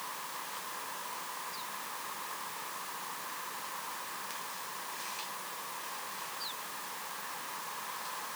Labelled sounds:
Ortolan Bunting (Emberiza hortulana)
- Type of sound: nocturnal flight call
- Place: Cambridge, Cambridgeshire, England, United Kingdom
- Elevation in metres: 10
- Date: 2018-08-29 21:31
- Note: two 'tew' type calls